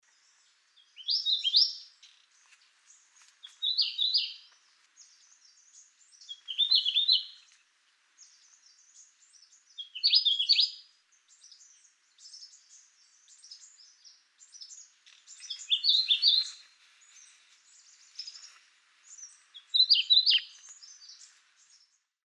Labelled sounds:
Whistler's Warbler (Phylloscopus whistleri)
- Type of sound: song
- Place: Eagle Nest pass area, Arrunachal Pradesh, India
- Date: 2018-03-31 10:00